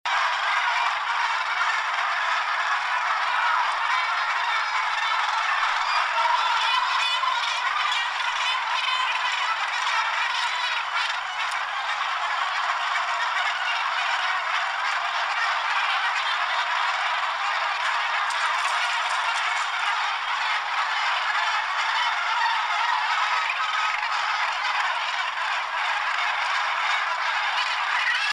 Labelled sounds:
Cape Gannet (Morus capensis)
- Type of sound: call
- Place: Lamberts Bay, South Africa
- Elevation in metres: 2